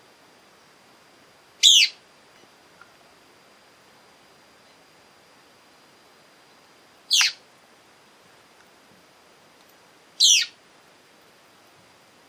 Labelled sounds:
Plain-crested Elaenia (Elaenia cristata)
- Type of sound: call
- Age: adult
- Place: Santa Rita do Novo Destino, Goiás, Chácara Jayrson, Brazil
- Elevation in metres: 500
- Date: 2020-06-23 8:33